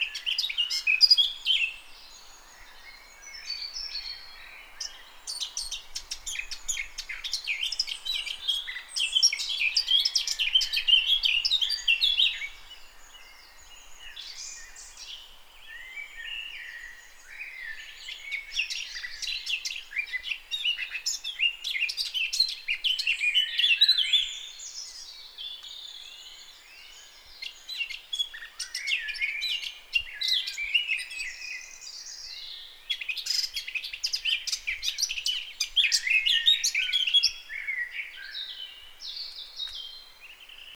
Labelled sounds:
Eurasian Blackcap (Sylvia atricapilla)
- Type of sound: song